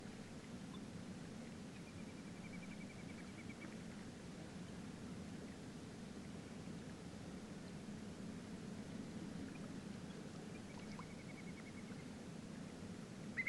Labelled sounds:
Eurasian Whimbrel (Numenius phaeopus)
- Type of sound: nocturnal flight call
- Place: Derrynafinnia, County Cork, Ireland
- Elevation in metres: 0
- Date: 2022-04-17 02:00